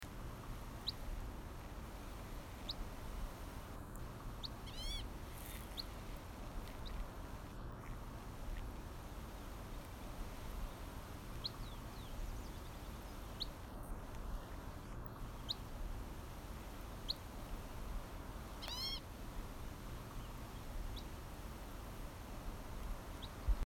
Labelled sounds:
American Dusky Flycatcher (Empidonax oberholseri)
- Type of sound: call
- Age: adult
- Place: Mammoth Lakes, Mono County, California, United States
- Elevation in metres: 2600
- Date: 2022-05-29 07:00